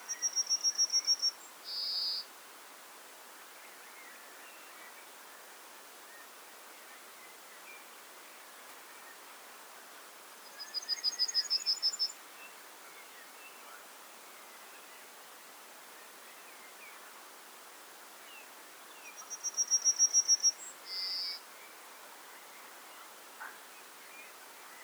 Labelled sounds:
Yellowhammer (Emberiza citrinella)
- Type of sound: song